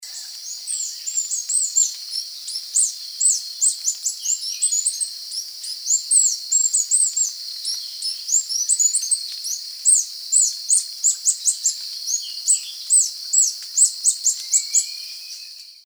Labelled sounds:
Reddish Hermit (Phaethornis ruber)
- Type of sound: song
- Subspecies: ruber
- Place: Ubatuba, SP. Corcovado, Brazil
- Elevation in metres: 40
- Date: 1997-05-11 07:10